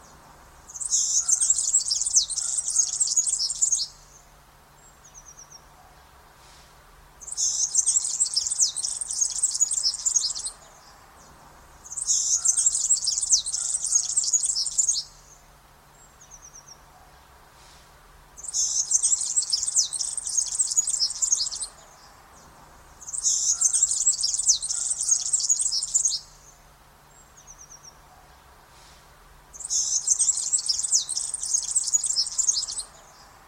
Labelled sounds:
European Serin (Serinus serinus)
- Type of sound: song
- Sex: male
- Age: adult
- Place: Barco, Guimarães, Braga, Portugal
- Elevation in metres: 140
- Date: 2023-02-26 11:43